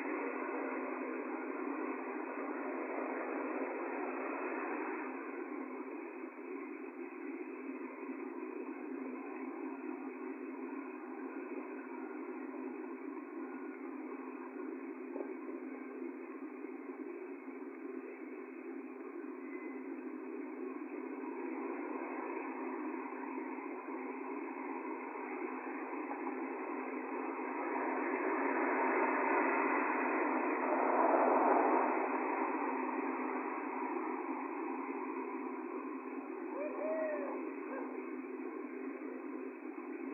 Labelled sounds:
Eurasian Collared Dove (Streptopelia decaocto)